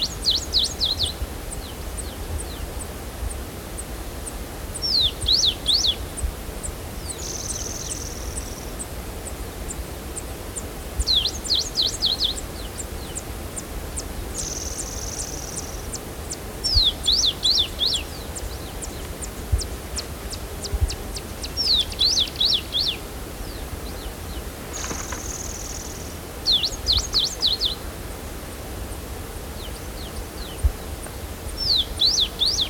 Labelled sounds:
Yellow-breasted Brushfinch (Atlapetes latinuchus)
- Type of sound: song